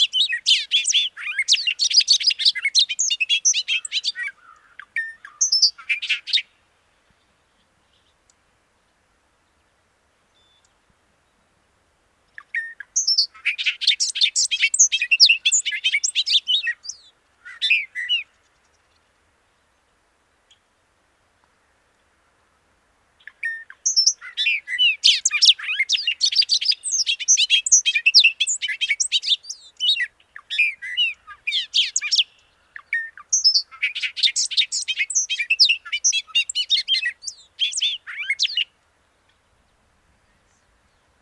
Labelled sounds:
Bobolink (Dolichonyx oryzivorus)
- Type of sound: song